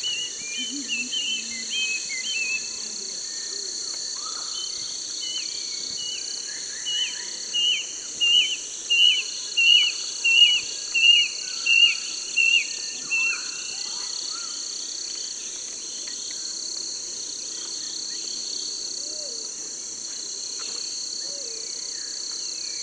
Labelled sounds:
Brush Cuckoo (Cacomantis variolosus)
- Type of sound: song